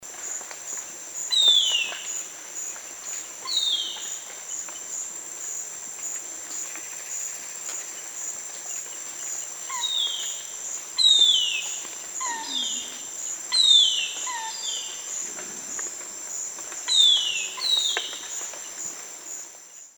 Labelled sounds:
White-browed Hawk (Leucopternis kuhli)
- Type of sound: call
- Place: Pousada Thaimaçu. Rio Cururu, Brazil
- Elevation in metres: 180
- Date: 2003-04-13 07:23
- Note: Terra firme forest. Perched in the canopy